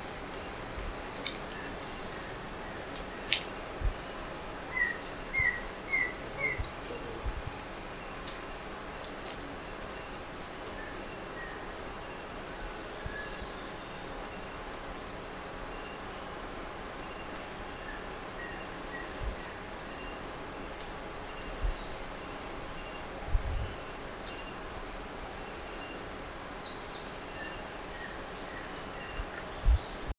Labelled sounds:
Uniform Antshrike (Thamnophilus unicolor)